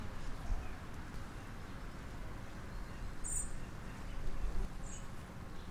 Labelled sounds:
Common Blackbird (Turdus merula)
- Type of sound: flight call
- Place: Noordwijkerhout, Noordwijkerhout, Zuid-Holland, Netherlands
- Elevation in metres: 10
- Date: 2020-10-01 08:30